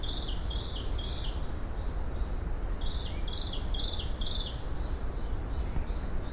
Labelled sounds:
Mountain Masked Apalis (Apalis personata)
- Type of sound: song
- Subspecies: personata
- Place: Rwenzori Mountains, Western Region, Uganda
- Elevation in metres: 2000
- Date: 2023-06-30 15:00